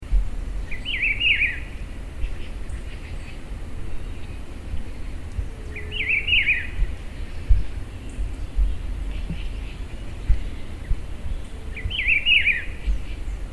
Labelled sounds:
Rufous-browed Peppershrike (Cyclarhis gujanensis)
- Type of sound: call
- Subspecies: cearensis
- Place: Três Lagoas, Mato Grosso do Sul, Brazil
- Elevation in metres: 320
- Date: 2011-08-16 06:30
- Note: Casa da Floresta - FNJV 29699